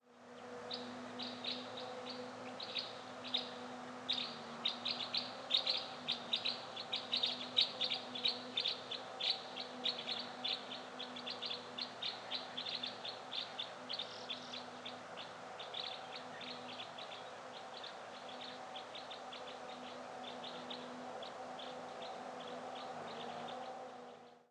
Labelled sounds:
Red Crossbill (Loxia curvirostra)
- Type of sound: flight call
- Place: Stor-Bränntjärnmyran, Vindeln Municipality, Västerbottens län, Sweden
- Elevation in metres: 220
- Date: 2021-10-13 15:00